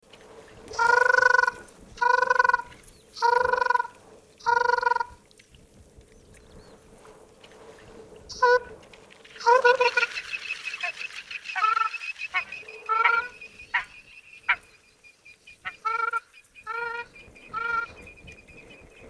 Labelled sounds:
Ruddy Shelduck (Tadorna ferruginea)
- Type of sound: call
- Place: Sanetti Plateau, Ethiopia
- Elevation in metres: 4000
- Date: 2014-12-31 10:30
- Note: calls from a pair of birds on a small pond, above treeline. The first few calls are while perched, the rest after flushing